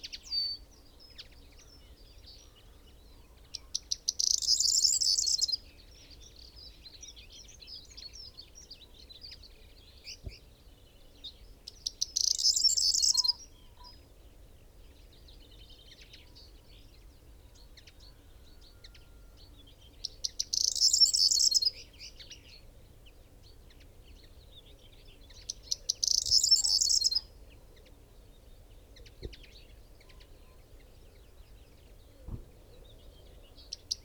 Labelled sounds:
Corn Bunting (Emberiza calandra)
- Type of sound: song